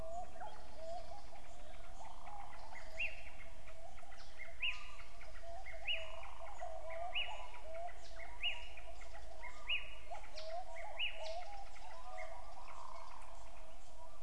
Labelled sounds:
White-gaped Honeyeater (Stomiopera unicolor)
- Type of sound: song
- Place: Mardugal, Kakadu, West Arnhem Shire, Northern Territory, Australia
- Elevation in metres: 20
- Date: 2018-05-11 6:50